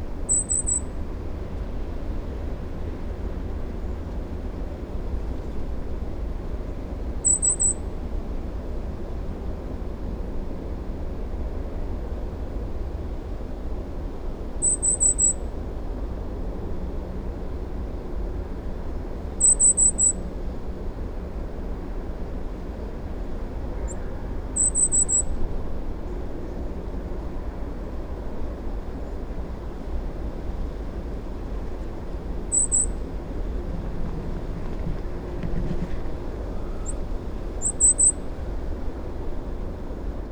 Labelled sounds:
Goldcrest (Regulus regulus)
- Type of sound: call